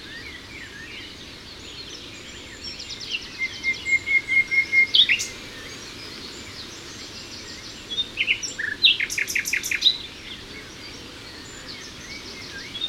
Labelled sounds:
Common Nightingale (Luscinia megarhynchos)
- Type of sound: song